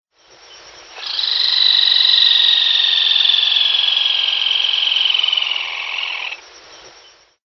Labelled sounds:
Rufous-sided Crake (Laterallus melanophaius)
- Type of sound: song
- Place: Carlos Pellegrini-Laguna Ibera, Corrientes, Argentina
- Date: 2003-02-23